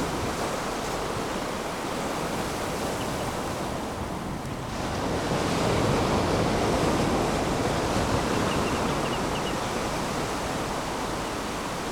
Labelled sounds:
Ruddy Turnstone (Arenaria interpres)
- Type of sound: call